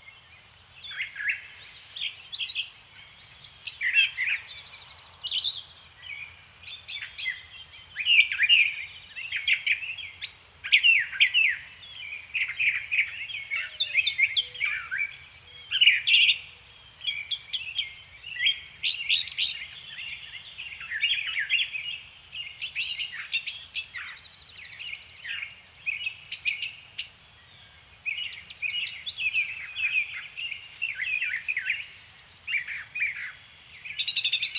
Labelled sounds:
Brown Thrasher (Toxostoma rufum)
- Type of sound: song